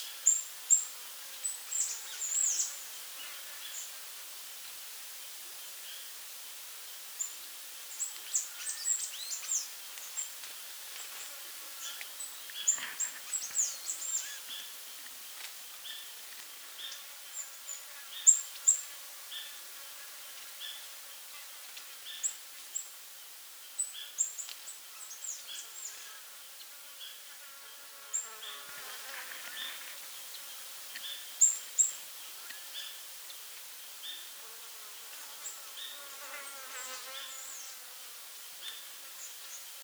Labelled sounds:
Crimson-crowned Flowerpecker (Dicaeum nehrkorni)
- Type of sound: song